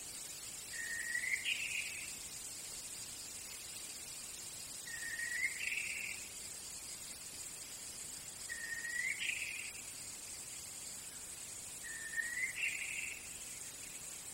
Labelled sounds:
Marbled Wren-Babbler (Turdinus marmoratus)
- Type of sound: song